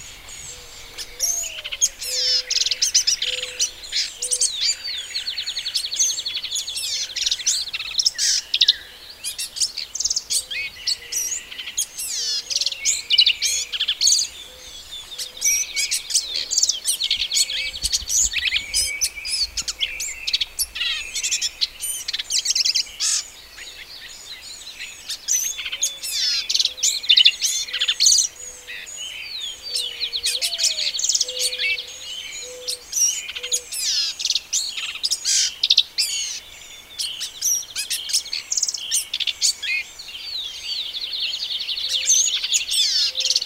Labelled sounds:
Black-capped Vireo (Vireo atricapilla)
- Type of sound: song